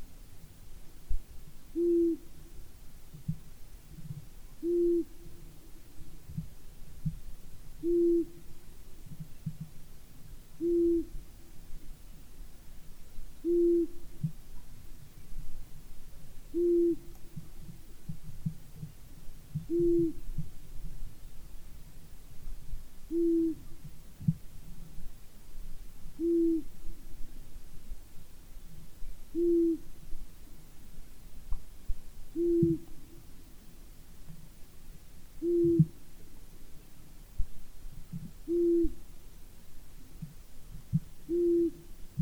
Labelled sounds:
Long-eared Owl (Asio otus)
- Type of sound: song